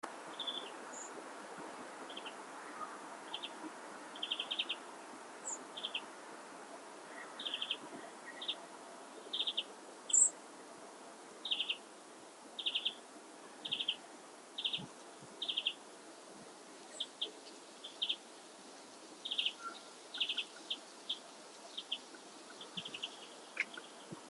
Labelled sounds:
European Greenfinch (Chloris chloris)
- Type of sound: song
- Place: Augsburg, Vogelmauer 13, Germany
- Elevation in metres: 480
- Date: 2018-01-01 09:00
- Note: at my balcony -....birds in gardens of neighbors ... city habitat - sound was trapped for 2 1/2 hours -- [NO!! BIRD SEEN!] -{new years day!}